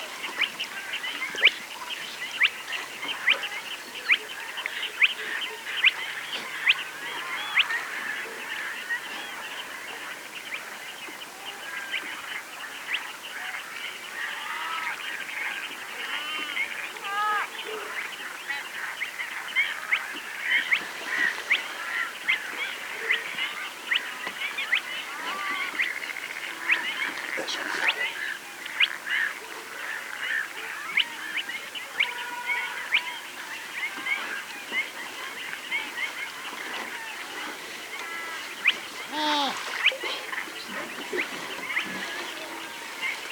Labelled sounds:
Spotted Crake (Porzana porzana)
- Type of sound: song
- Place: Saint-Joachim, Loire-Atlantique, Pays de la Loire, France
- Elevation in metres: 0
- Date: 2019-06-09 01:00